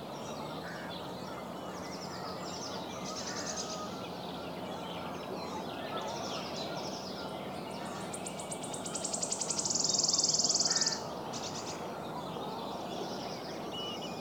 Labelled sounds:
Wood Warbler (Phylloscopus sibilatrix)
- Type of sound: song